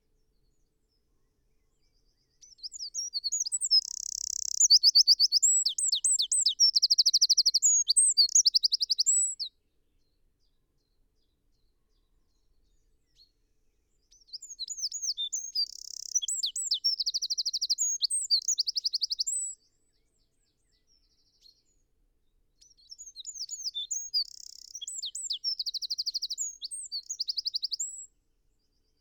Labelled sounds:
Eurasian Wren (Troglodytes troglodytes)
- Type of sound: song